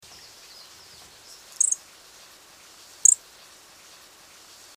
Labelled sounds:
Sapphire-vented Puffleg (Eriocnemis luciani)
- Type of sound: call
- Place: Yanacocha reserve, Pichincha, Ecuador
- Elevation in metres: 3500
- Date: 2010-07-18 10:00
- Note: calls from a bird visiting a feeder